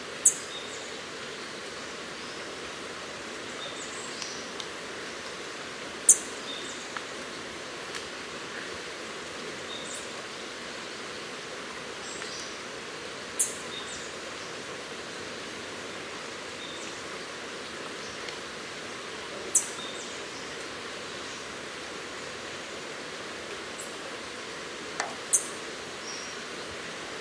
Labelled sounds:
Fiery-throated Fruiteater (Pipreola chlorolepidota)
- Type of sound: call